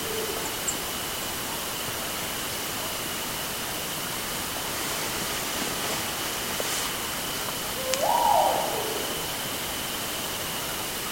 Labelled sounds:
African Wood Owl (Strix woodfordii)
- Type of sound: call